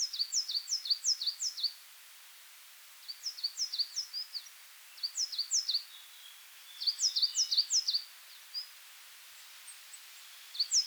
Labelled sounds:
Coal Tit (Periparus ater)
- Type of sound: song